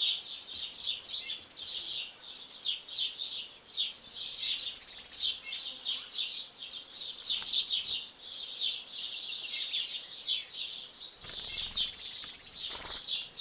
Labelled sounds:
House Sparrow (Passer domesticus)